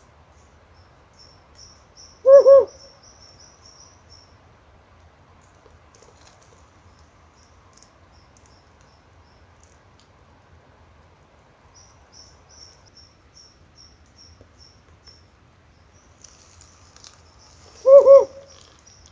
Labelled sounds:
Himalayan Owl (Strix nivicolum)